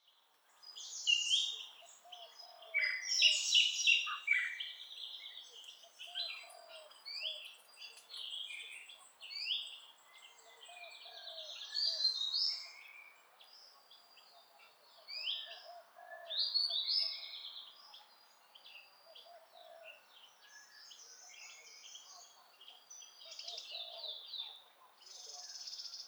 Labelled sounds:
Lesser Racket-tailed Drongo (Dicrurus remifer)
- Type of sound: song
- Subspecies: tectirostris
- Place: Phou Phanang (Tun Wealth), Vientiane Prefecture, Laos
- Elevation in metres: 180
- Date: 2020-10-25 07:00